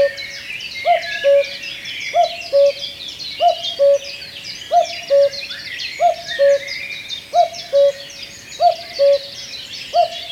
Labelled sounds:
Common Cuckoo (Cuculus canorus)
- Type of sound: song